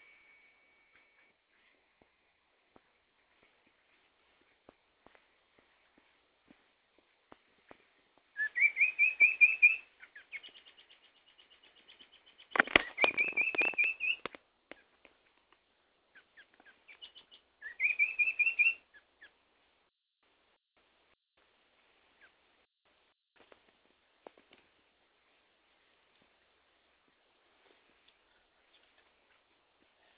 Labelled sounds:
Black-breasted Parrotbill (Paradoxornis flavirostris)
- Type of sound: song